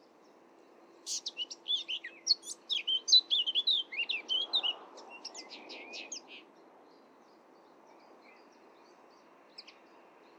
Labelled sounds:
Common Linnet (Linaria cannabina)
- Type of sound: song